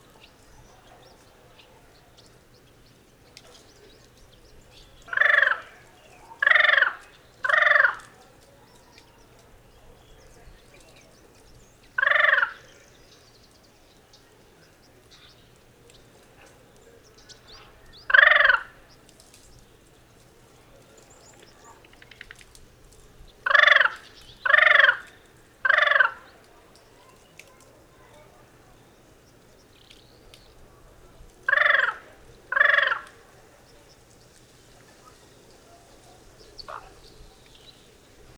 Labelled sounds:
Fan-tailed Raven (Corvus rhipidurus)
- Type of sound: call